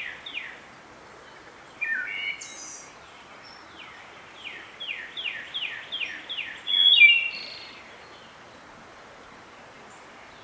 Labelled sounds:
Wood Thrush (Hylocichla mustelina)
- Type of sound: song